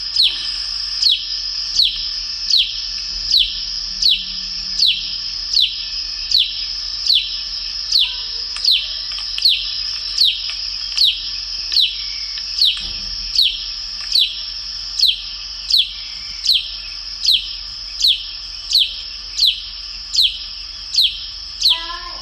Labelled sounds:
Annam Prinia (Prinia rocki)
- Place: Deo Nui San Pass, Di Linh, Vietnam
- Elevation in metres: 1200
- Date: 2020-08-07 11:00